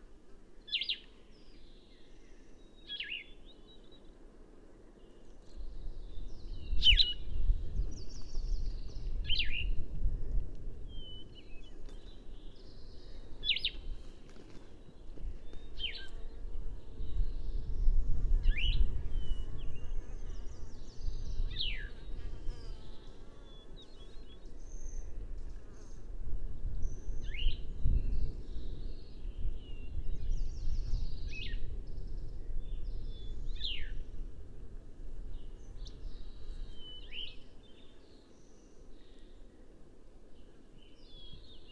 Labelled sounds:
Plumbeous Vireo (Vireo plumbeus)
- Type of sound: song